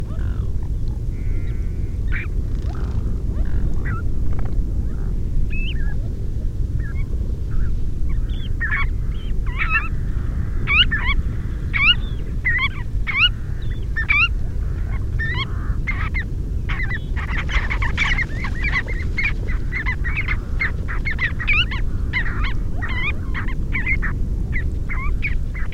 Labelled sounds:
Red Knot (Calidris canutus)
- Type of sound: flight call
- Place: Ireland (near Tacumshane), Wexford, County Wexford, Ireland
- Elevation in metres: 0
- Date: 2021-09-14 18:30